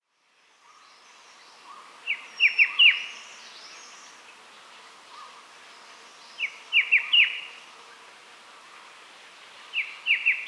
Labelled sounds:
Blyth's Shrike-babbler (Pteruthius aeralatus)
- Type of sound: song
- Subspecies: aeralatus
- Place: Doi Pha Hom Pok National Park (Doi Lang East), Thailand
- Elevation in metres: 1800
- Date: 2019-02-19 08:23
- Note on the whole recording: Unknown high 'seeet' at 0:02